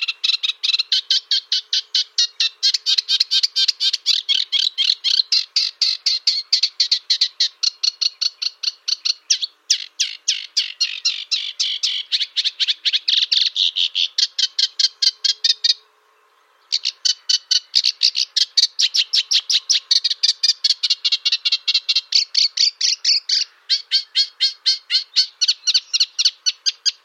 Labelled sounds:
African Reed Warbler (Acrocephalus baeticatus)
- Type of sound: song